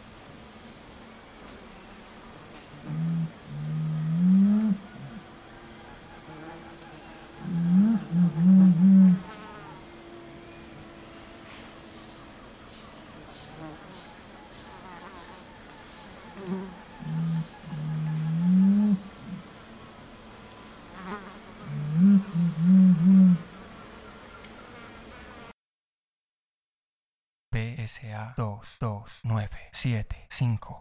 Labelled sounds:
Crestless Curassow (Mitu tomentosum)
- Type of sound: song